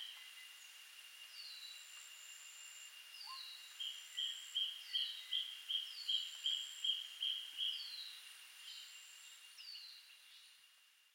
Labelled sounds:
Sharpe's Apalis (Apalis sharpii)
- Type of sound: song